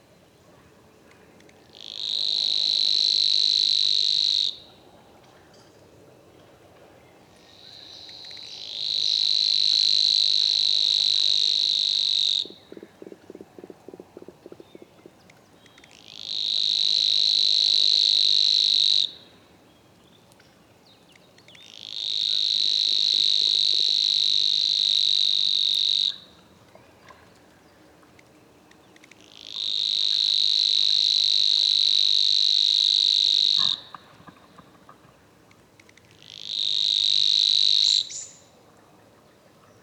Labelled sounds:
Savi's Warbler (Locustella luscinioides)
- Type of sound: song
- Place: Kurmenes pagasts, Latvia
- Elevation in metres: 50
- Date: 2006-05-04 21:19